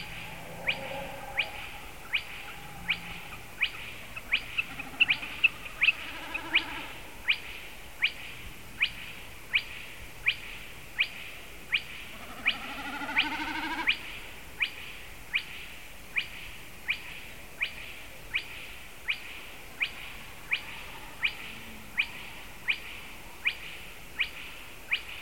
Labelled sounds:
Spotted Crake (Porzana porzana)
- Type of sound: song